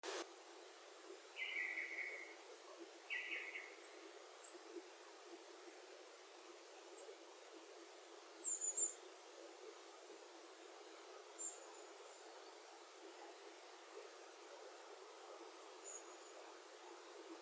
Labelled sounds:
European Green Woodpecker (Picus viridis)
- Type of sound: flight call
- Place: Siebentischwald, Augsburg, Bavarian Swabia, Bavaria, Germany
- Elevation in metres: 500
- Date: 2017-11-07 15:30